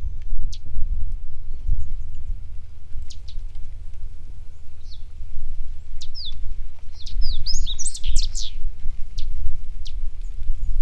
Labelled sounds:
Chestnut-throated Seedeater (Sporophila telasco)
- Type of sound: song